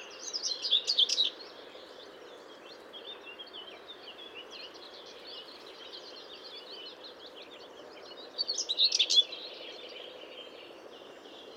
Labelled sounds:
Common Whitethroat (Curruca communis)
- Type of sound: song